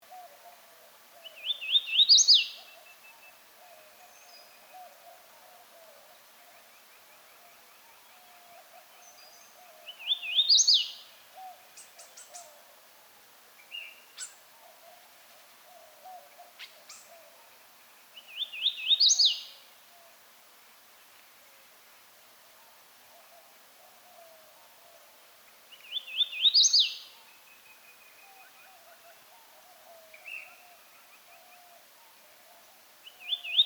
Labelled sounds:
Hooded Warbler (Setophaga citrina)
- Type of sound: song
- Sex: male
- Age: adult
- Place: Cibola Valley Conservation Area, La Paz County, Arizona, United States
- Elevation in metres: 80
- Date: 2020-05-25 06:00
- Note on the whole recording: About 15m away in cottonwood plantation with mixed shrub understory. Vagrant